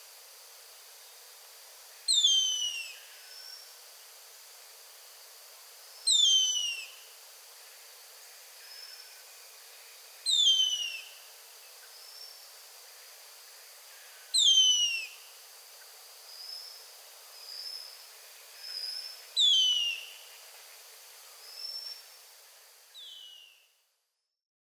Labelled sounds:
Black-faced Hawk (Leucopternis melanops)
- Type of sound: song